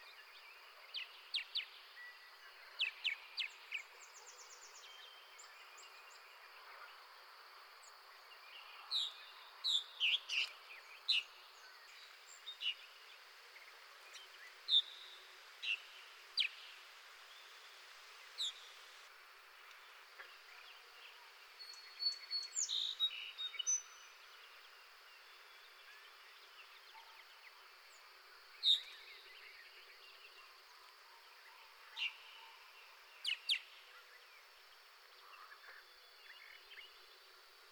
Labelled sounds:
Purple Martin (Progne subis)
- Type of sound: song
- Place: Sewanee, Franklin County, Tennessee, United States
- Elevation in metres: 580
- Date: 2007-06-04 07:32
- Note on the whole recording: two female-plumaged birds coursing over a small lake; intervals shortened, condensed from 3 minutes of recording